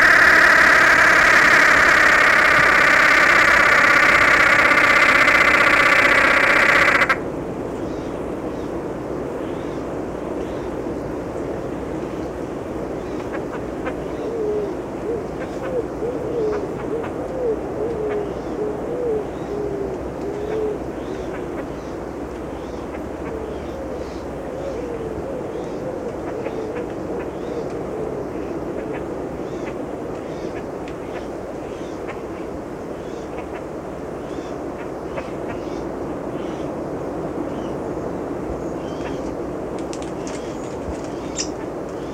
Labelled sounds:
Henderson Crake (Zapornia atra)
- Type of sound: song